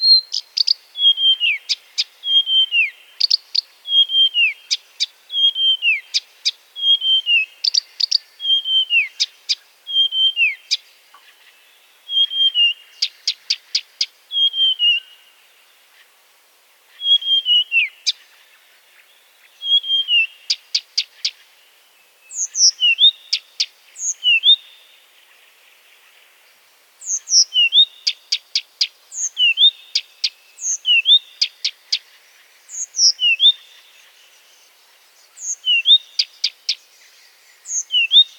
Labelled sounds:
Blyth's Reed Warbler (Acrocephalus dumetorum)
- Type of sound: song